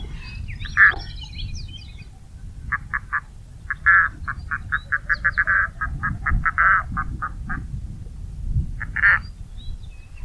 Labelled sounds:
Red-throated Loon (Gavia stellata)
- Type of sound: call
- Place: Teller Rd, Nome, Alaska, United States
- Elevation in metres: 20
- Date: 2018-05-27 07:30